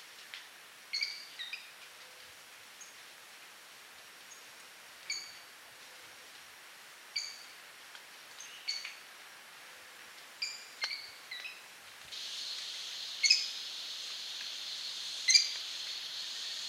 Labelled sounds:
White-bellied Tody-Tyrant (Hemitriccus griseipectus)